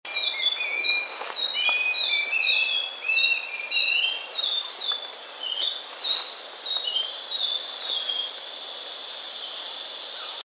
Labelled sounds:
Biak Gerygone (Gerygone hypoxantha)
- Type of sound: song
- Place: Biak, Papua Barat (West Papua), Indonesia
- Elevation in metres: 120
- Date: 2013-07-15 13:20